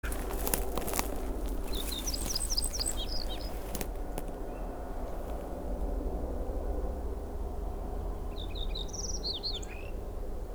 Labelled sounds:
Little Bunting (Emberiza pusilla)
- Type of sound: song
- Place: Surgutsky District, Khanty-Mansiyskiy avtonomnyy okrug, Russian Federation
- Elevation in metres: 60
- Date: 2018-05-29 05:00